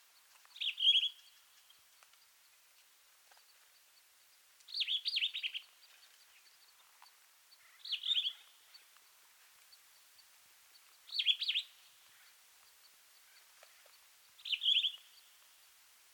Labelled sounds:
Townsend's Solitaire (Myadestes townsendi)
- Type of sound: phrases